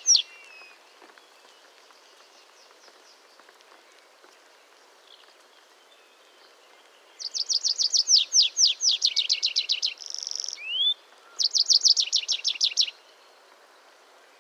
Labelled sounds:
Tree Pipit (Anthus trivialis)
- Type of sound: song